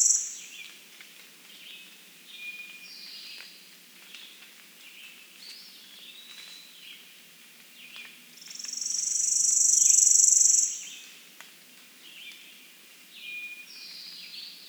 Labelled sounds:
Worm-eating Warbler (Helmitheros vermivorum)
- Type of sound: song